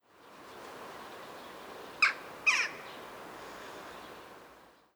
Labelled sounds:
Western Jackdaw (Coloeus monedula)
- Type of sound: flight call
- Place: Tartu, Tartu City, Tartu maakond, Estonia
- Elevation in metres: 70
- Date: 2021-10-16 09:00